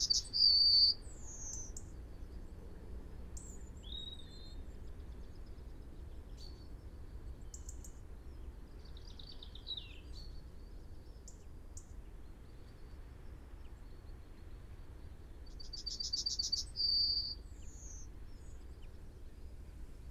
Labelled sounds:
Yellowhammer (Emberiza citrinella)
- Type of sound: song